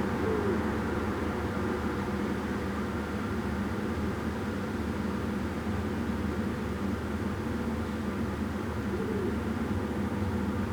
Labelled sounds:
Eurasian Eagle-Owl (Bubo bubo)
- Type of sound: song